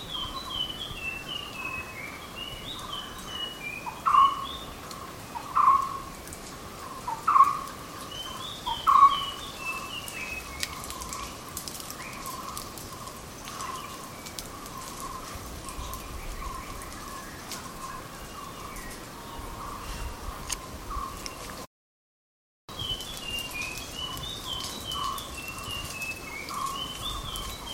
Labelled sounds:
Puff-throated Babbler (Pellorneum ruficeps)
- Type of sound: call